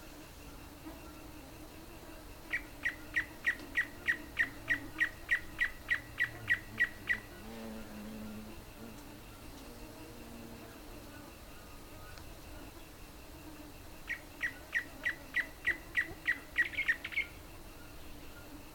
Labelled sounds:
Southern White-fringed Antwren (Formicivora grisea)